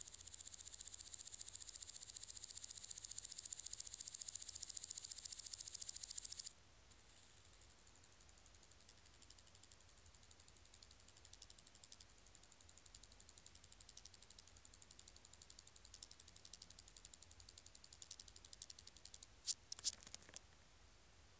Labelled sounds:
Woodland Grasshopper (Omocestus rufipes)